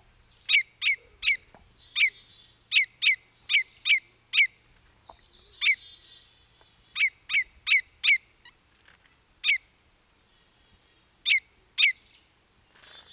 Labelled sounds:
Ruby-crowned Kinglet (Corthylio calendula)